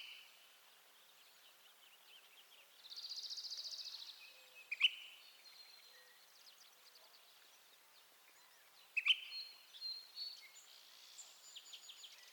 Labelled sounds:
Ash-throated Flycatcher (Myiarchus cinerascens)
- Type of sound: call